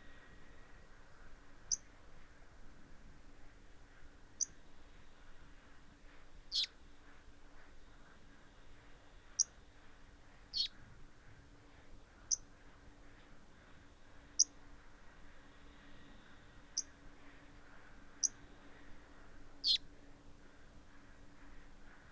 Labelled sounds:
Corn Bunting (Emberiza calandra)
- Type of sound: call